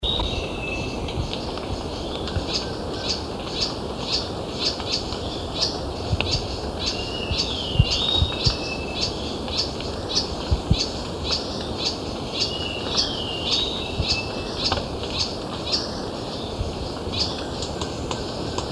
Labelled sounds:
Green Hermit (Phaethornis guy)
- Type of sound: song
- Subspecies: apicalis
- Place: Morona-Santiago: w-slope Cord. de Cutucú, Ecuador
- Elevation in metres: 1315
- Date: 2002-08-21 06:25